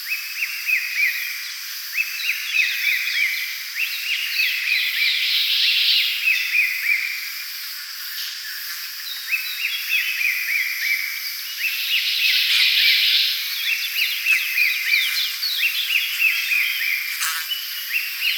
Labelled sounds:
Barred Long-tailed Cuckoo (Cercococcyx montanus)
- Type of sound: song
- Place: Vikongwa camp and general area, Ndundulu, Udzungwa Mts, Tanzania
- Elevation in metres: 1385
- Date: 2018-11-02 09:13